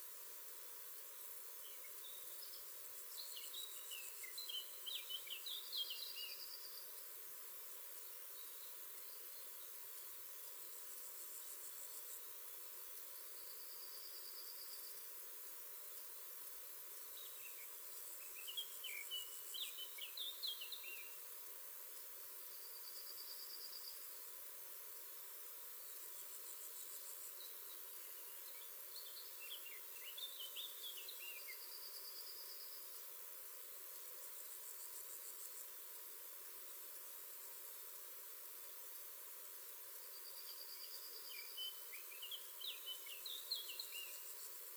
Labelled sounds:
Eurasian Blackcap (Sylvia atricapilla)
- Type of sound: song